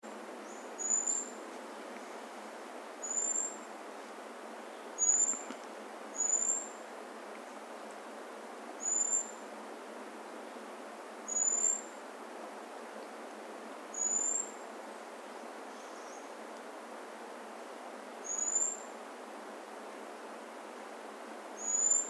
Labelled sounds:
Wrenthrush (Zeledonia coronata)
- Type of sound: call
- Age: adult, uncertain
- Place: Las Cataratas Lodge, Copey, Dota, Provincia de Cartago, Costa Rica
- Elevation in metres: 2850
- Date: 2019-07-27 16:30